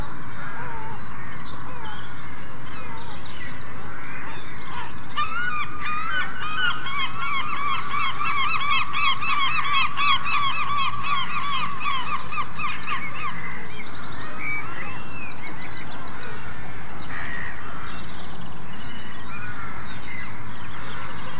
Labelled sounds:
European Herring Gull (Larus argentatus)
- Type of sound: call
- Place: Cuskinny Marsh, Cobh, Ireland
- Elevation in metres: 0
- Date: 2021-03-15 9:00